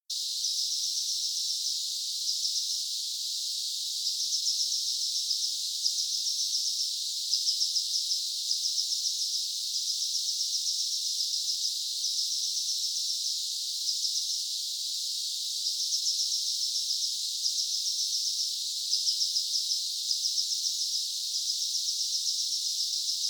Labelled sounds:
Loveridge's Sunbird (Cinnyris loveridgei)
- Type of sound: call
- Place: Kimhandu Hill, Uluguru South F.R, Morogoro Region, Tanzania
- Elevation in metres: 1510
- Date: 1993-10-12 06:36
- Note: Used High Pass filter/effect option to remove low noise interference